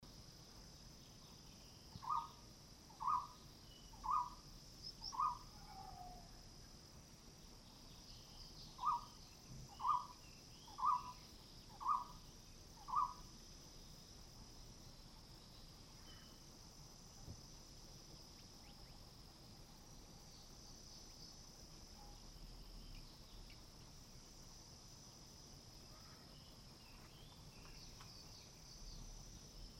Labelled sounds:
Golden-throated Barbet (Psilopogon franklinii)
- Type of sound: call
- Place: Tashiding, West Sikkim, India
- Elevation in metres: 1400
- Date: 2017-05-27 06:12